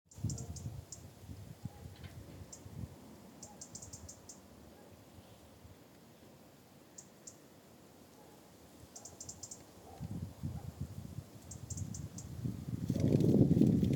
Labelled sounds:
European Robin (Erithacus rubecula)
- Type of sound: call
- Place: San Giovanni in Fiore, Provincia di Cosenza, Calabria, Italy
- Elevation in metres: 1100
- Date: 2024-02-07 20:03